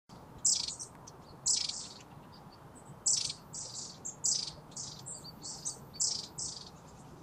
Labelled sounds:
Long-tailed Tit (Aegithalos caudatus)
- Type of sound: call
- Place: Oder-Spree (near Spreenhagen), Brandenburg, Germany
- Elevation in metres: 40
- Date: 2018-09-23 08:33